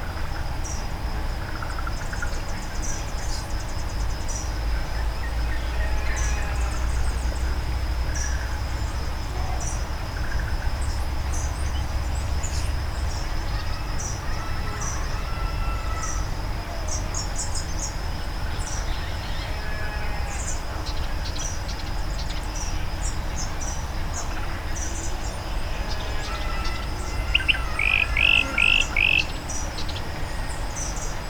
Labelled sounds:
Madagascar Swamp Warbler (Acrocephalus newtoni)
- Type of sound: song